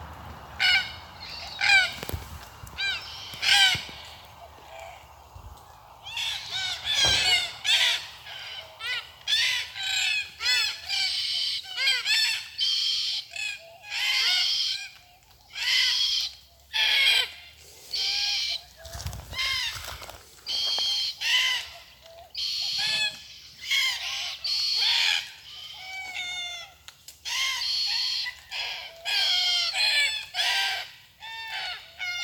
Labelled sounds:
Red-tailed Black Cockatoo (Calyptorhynchus banksii)
- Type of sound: call
- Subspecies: banksii
- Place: Lee Point, Darwin Municipality, Northern Territory, Australia
- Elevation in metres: 10
- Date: 2021-07-22 09:22